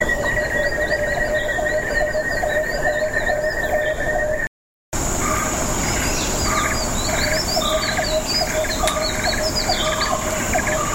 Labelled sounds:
Verditer Flycatcher (Eumyias thalassinus)
- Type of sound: song
- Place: Poring Hot Springs, Sabah, Borneo, Malaysia
- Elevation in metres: 460
- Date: 2012-12-01 12:55
- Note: Two song phrases, isolated from a longer recording. First is overlaid by much barbet song, while the second is by itself and therefore much clearer